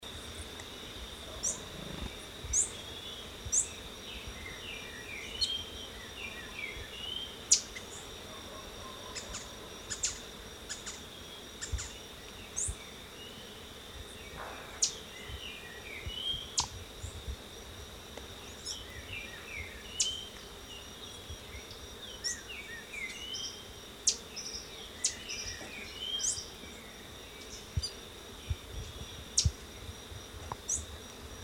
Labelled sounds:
Paradise Tanager (Tangara chilensis)
- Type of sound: call, song
- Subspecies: chilensis
- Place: Zamora-Chinchipe: E Chito Juntas, Ecuador
- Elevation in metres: 1190
- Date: 2004-02-13 17:50
- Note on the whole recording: 3 birds. Patch of semi-humid forest